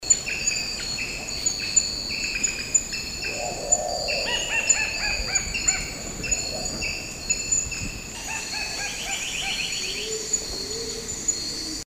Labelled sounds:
Spot-tailed Sparrowhawk (Accipiter trinotatus)
- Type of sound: call
- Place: Tangkoko Nature Reserve, Sulawesi, Indonesia
- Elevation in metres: 650
- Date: 2010-07-15 09:30